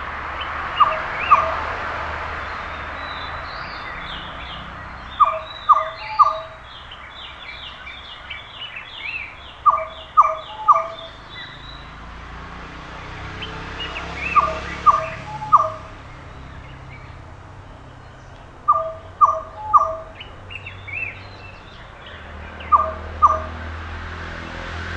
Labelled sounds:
Tropical Boubou (Laniarius major)
- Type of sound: call